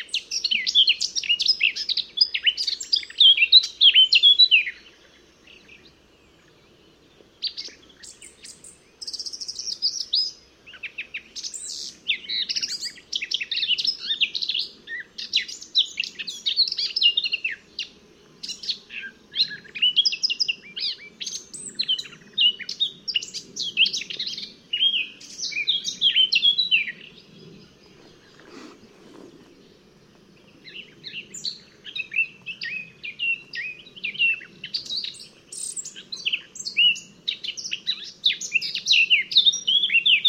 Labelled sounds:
Eurasian Blackcap (Sylvia atricapilla)
- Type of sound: song